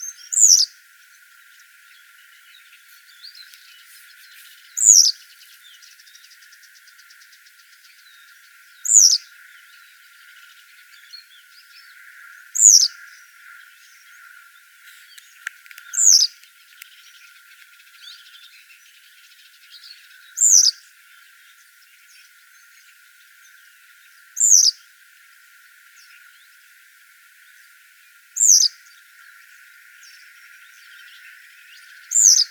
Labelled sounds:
Western Yellow Wagtail (Motacilla flava)
- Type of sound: song